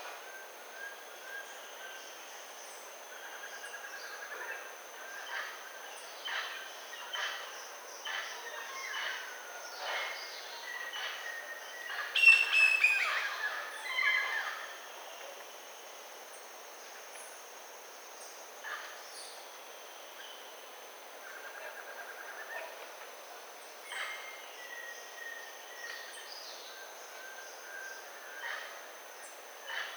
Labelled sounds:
Cinnamon Woodpecker (Celeus loricatus)
- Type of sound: song